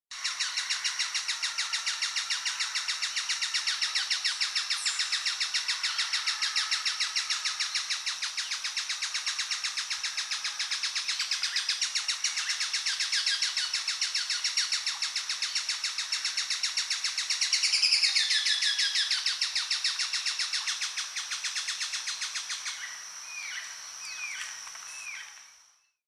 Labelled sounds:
Buff-fronted Foliage-gleaner (Dendroma rufa)
- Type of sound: song
- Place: Pantiacolla Lodge, Madre de Dios, Peru
- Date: 2009-07-27 09:30
- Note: ID certainty 80%. (Archiv. tape 545 side A track 67 seq. A)